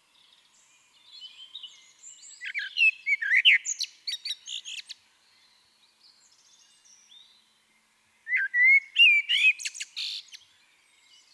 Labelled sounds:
Common Blackbird (Turdus merula)
- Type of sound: song